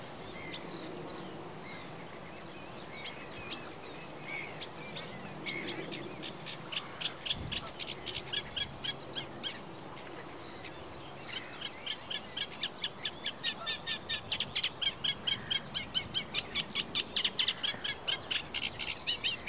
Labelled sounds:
Eurasian Reed Warbler (Acrocephalus scirpaceus)
- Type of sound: song
- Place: Middleton Lakes RSPB, Staffordshire, England, United Kingdom
- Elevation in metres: 60
- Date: 2021-06-19 11:30
- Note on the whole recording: No modifications were made to this recording Middleton Lakes RSPB reserve is a 160 hectares nature reserve comprising a mosaic of wetlands, meadows and woodland in the heart of the River Tame Valley. The Reed Warbler was singing about meter off the ground from the cover of a reed bed of Common Reed (Phragmites) surrounding one of the pools